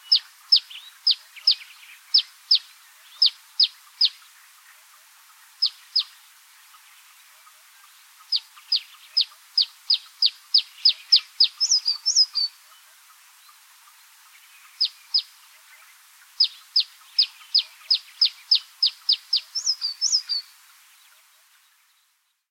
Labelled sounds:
Malachite Sunbird (Nectarinia famosa)
- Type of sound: song